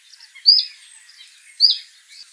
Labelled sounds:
Common Chiffchaff (Phylloscopus collybita)
- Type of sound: call
- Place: Vauvert, Gard, Occitanie, France
- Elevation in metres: 0
- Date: 2017-03-11 06:30
- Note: short tseeo call from a collybita type bird